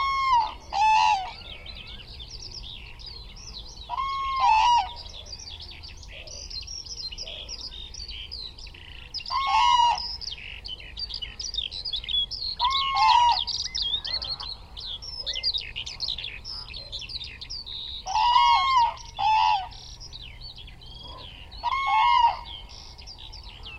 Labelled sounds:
Common Crane (Grus grus)
- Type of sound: song